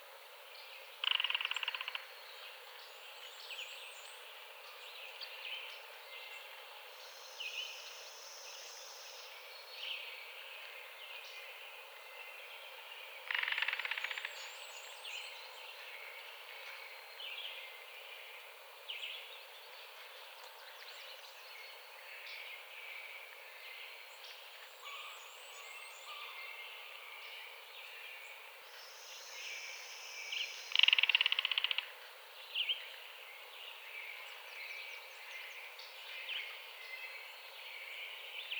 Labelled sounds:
Belted Kingfisher (Megaceryle alcyon)
- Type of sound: call